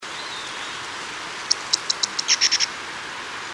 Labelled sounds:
Fork-tailed Flycatcher (Tyrannus savana)
- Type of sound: call
- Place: Santarém, Pará, Brazil
- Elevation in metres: 0
- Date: 2000-11-28 10:31